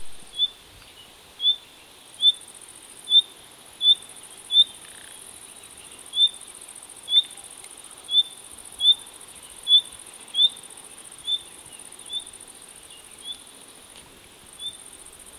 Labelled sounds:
Common Nightingale (Luscinia megarhynchos)
- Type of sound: alarm call
- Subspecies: megarhynchos
- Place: Casas Novas, Mouriscas, Abrantes, Santarém District, Portugal
- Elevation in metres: 110
- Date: 2013-06-14 20:00